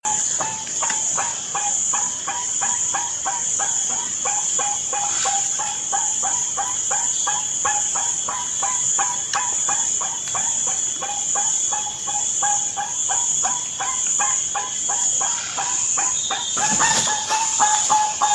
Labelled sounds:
Crested Guan (Penelope purpurascens)
- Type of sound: song
- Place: Cana, Darien Province, Panama
- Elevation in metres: 850
- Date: 2019-05-04 09:00
- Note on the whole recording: Wing whirrs at 0:16 and 0:55